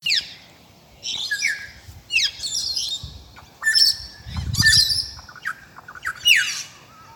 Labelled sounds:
Australasian Figbird (Sphecotheres vieilloti)
- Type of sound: song
- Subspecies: vieilloti
- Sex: male
- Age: adult
- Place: Chermside Hills Reserve (near Chermside West), Brisbane City, Queensland, Australia
- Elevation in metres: 40
- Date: 2020-09-13 11:11